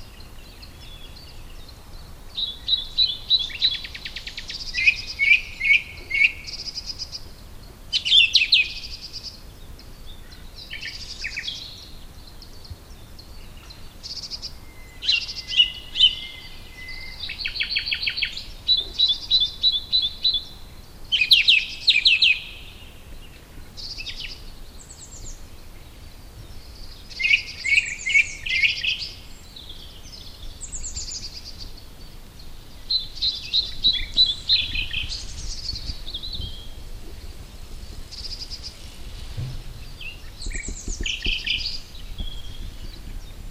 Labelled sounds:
Song Thrush (Turdus philomelos)
- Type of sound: song